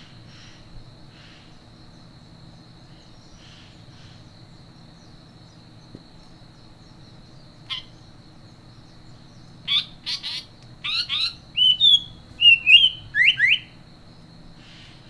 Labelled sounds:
Japanese Paradise Flycatcher (Terpsiphone atrocaudata)
- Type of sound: song